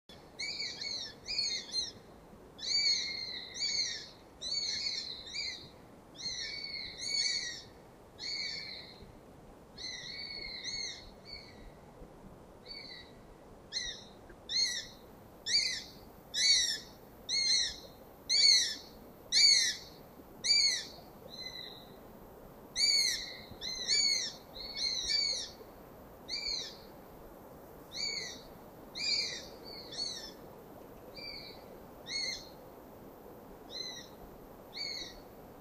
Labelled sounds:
Eurasian Sparrowhawk (Accipiter nisus)
- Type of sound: call
- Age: juvenile
- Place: Dahme-Spreewald (near Heidesee), Brandenburg, Germany
- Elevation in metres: 50
- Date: 2018-07-13 13:45